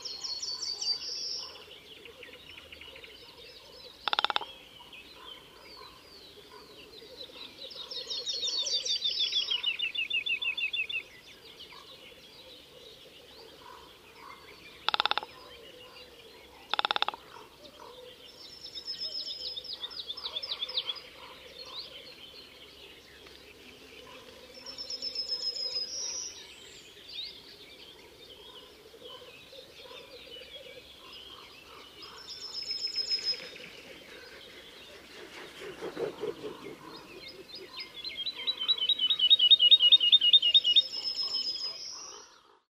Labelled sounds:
Northern Raven (Corvus corax)
- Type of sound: call